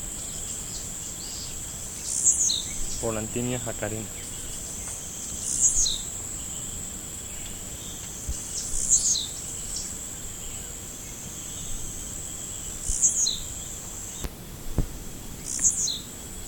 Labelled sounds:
Blue-black Grassquit (Volatinia jacarina)